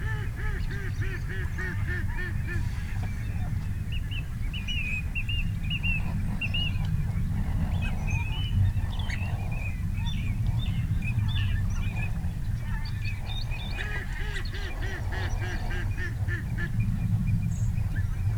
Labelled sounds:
Song Thrush (Turdus philomelos)
- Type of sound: song